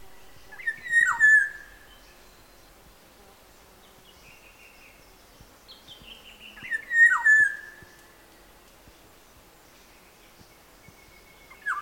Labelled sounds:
Maroon Oriole (Oriolus traillii)
- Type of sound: song
- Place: KM21 Ridge Trail, Doi Angkhang, Chiang Mai, Thailand
- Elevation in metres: 1600
- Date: 2014-03-01 10:15
- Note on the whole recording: Two birds high up in trees, on evergreen slope with bamboo, below km 21